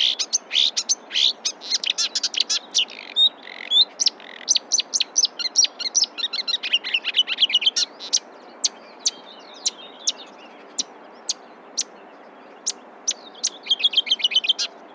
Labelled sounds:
Marsh Warbler (Acrocephalus palustris)
- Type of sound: song